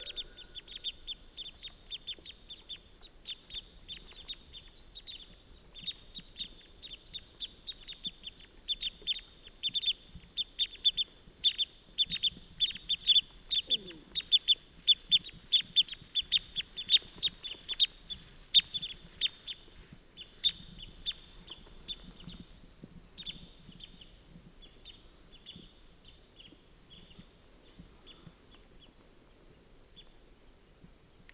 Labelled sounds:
Parrot Crossbill (Loxia pytyopsittacus)
- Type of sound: flight call
- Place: Ludvika Municipality, Dalarnas län, Sweden
- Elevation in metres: 220
- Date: 2022-01-01 08:30
- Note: No modfications of the recording. Flock of birds flying over in coniferous forest with both spruce and pine trees